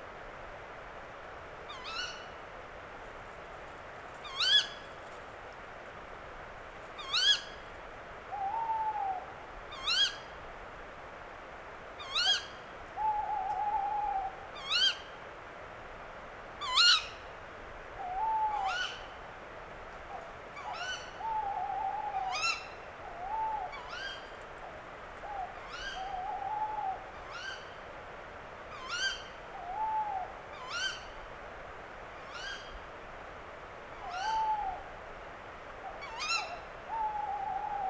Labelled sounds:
Tawny Owl (Strix aluco)
- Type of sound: song